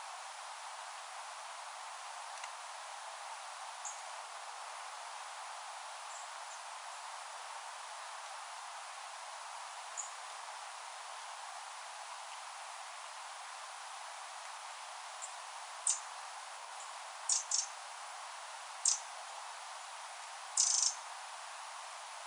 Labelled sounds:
Eurasian Wren (Troglodytes troglodytes)